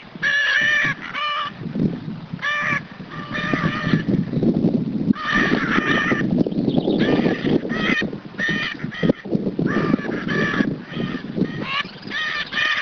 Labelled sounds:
Lear's Macaw (Anodorhynchus leari)